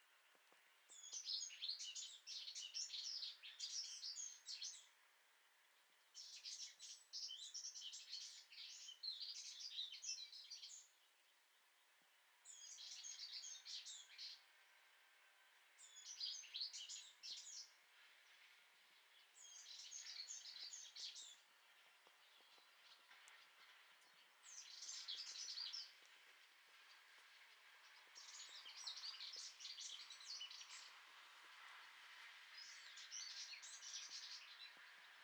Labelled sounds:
Moltoni's Warbler (Curruca subalpina)